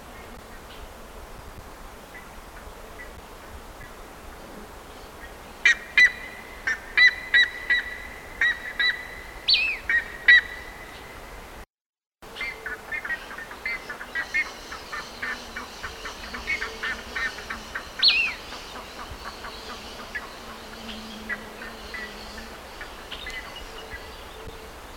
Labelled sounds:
Buff-necked Ibis (Theristicus caudatus)
- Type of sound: flight call